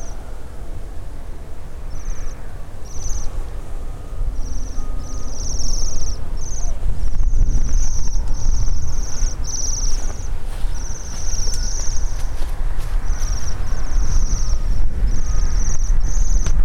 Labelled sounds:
Bohemian Waxwing (Bombycilla garrulus)
- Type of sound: call